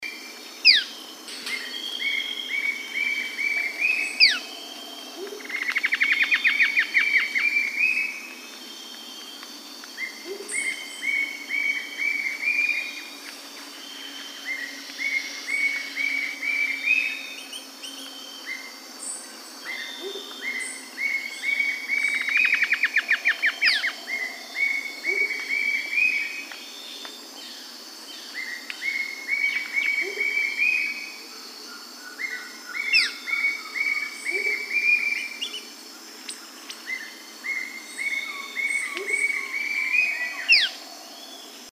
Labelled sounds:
Ancient Antwren (Herpsilochmus gentryi)
- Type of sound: call, song
- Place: Allpahuayo-Mishana Reserve, Loreto, Peru
- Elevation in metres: 150
- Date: 2009-12-28 08:35